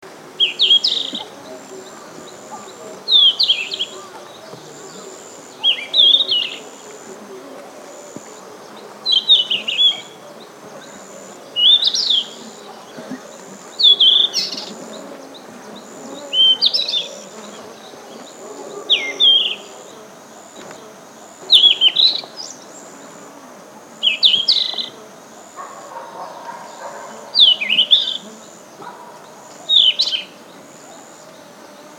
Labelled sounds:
Yellow-rumped Flycatcher (Ficedula zanthopygia)
- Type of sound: song
- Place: Korfovskiy, Khabarovsky District, Khabarovsk Krai, Russian Federation
- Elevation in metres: 130
- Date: 2013-06-19 13:00